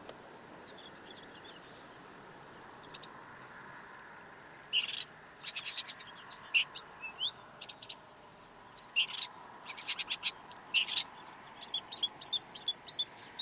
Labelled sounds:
Red-backed Shrike (Lanius collurio)